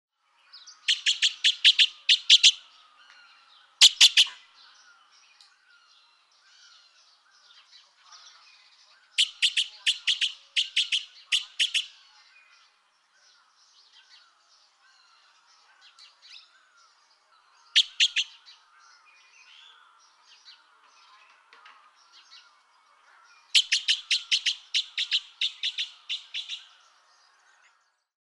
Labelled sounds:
Red-billed Blue Magpie (Urocissa erythroryncha)
- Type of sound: Call
- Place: Sattal, Nainital, Uttarakhand, India
- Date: 2019-04-14 07:00